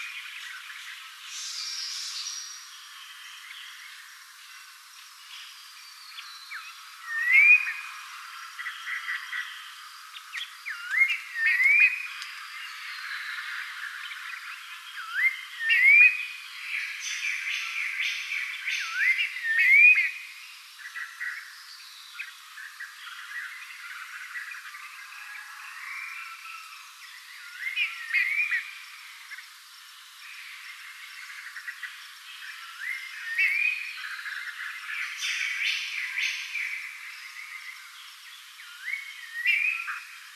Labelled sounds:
Tanzanian Illadopsis (Illadopsis distans)
- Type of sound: song